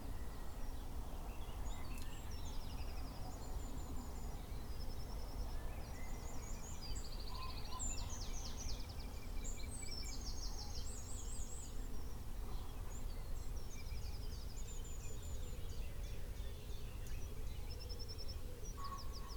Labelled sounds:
Common Cuckoo (Cuculus canorus)
- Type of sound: call